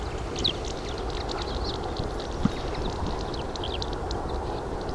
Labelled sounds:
Eurasian Skylark (Alauda arvensis)
- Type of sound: flight call
- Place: Marsillargues, Hérault, Occitanie, France
- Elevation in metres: 0
- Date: 2021-01-23 10:30